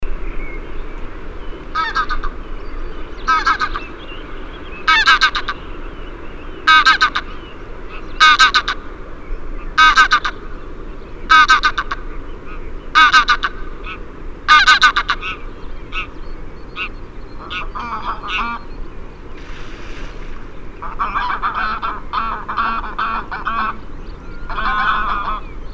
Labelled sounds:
Greylag Goose (Anser anser)
- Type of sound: call
- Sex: female, male
- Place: Dervaig, Argyll and Bute, Scotland, United Kingdom
- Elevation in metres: 0
- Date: 2009-04-27 19:57
- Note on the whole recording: Greylag goose soundscape ... parabolic